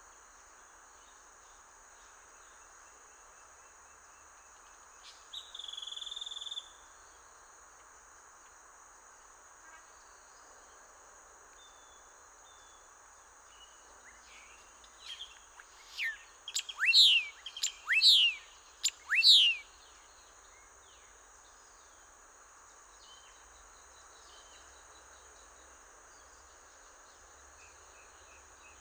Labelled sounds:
Melodious Blackbird (Dives dives)